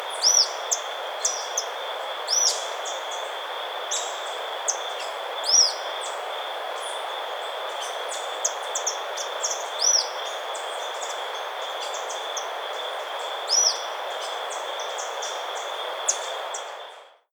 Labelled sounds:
Variegated Bristle Tyrant (Pogonotriccus poecilotis)
- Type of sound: call
- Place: Santuario de Flora y Fauna Otún-Quimbaya, Pereira, Risaralda, Colombia
- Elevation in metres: 1700
- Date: 2018-11-11 09:30
- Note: With a mixed flock